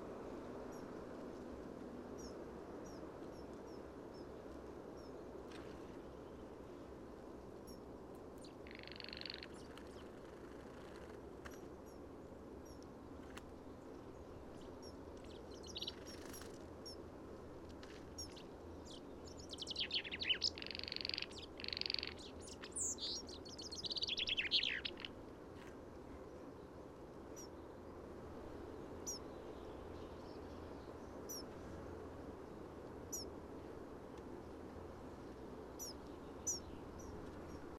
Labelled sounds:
Common Chaffinch (Fringilla coelebs)